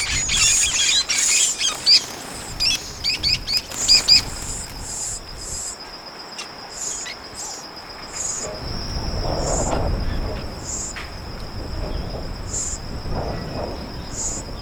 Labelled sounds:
Black-capped Social Weaver (Pseudonigrita cabanisi)
- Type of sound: call